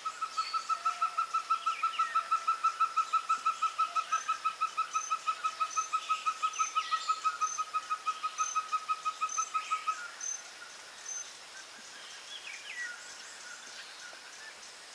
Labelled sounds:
Pacific Pygmy Owl (Glaucidium peruanum)
- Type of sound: song